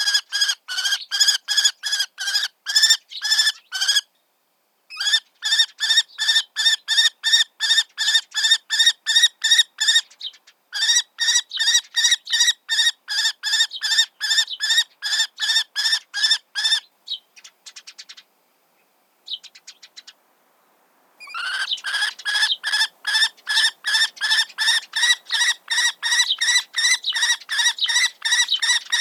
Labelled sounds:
Common Kestrel (Falco tinnunculus)